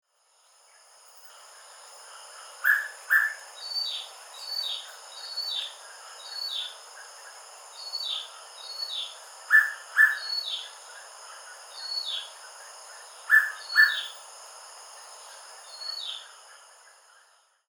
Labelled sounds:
Hooded Pitta (Pitta sordida)
- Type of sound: call
- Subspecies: mulleri
- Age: adult
- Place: Rainforest Discovery Centre, Sabah, Malaysia
- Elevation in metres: 50
- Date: 2023-07-04 06:00